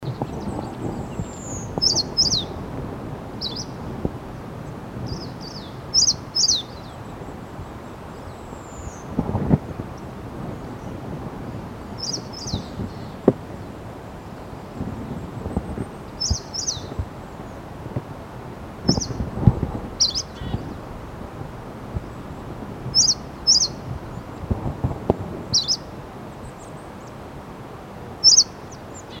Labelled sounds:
Hume's Leaf Warbler (Phylloscopus humei)
- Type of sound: call, song
- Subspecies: humei
- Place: Okinsky District, Buryatiya Republits, Russian Federation
- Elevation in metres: 2000
- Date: 2016-07-15 12:00